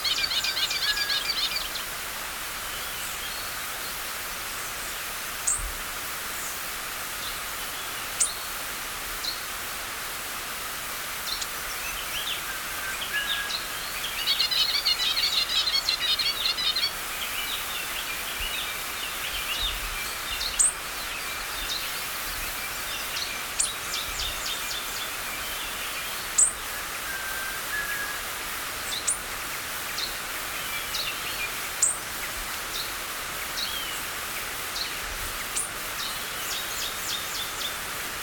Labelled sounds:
Scarlet-bellied Mountain Tanager (Anisognathus igniventris)